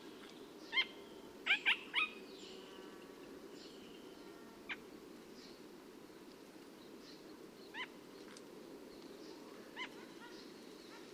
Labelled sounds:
Horned Parakeet (Eunymphicus cornutus)
- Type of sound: call